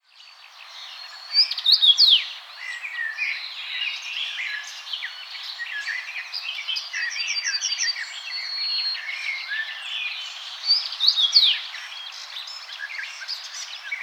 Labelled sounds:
Common Rosefinch (Carpodacus erythrinus)
- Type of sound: song
- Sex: male
- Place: Sandemar, Sweden
- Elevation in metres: 10
- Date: 2020-06-05 11:00